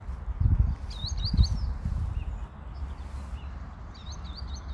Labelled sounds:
Green Sandpiper (Tringa ochropus)
- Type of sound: flight call
- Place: Linköping, Linköping Municipality, Östergötlands län, Sweden
- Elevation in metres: 60
- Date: 2021-03-31 10:20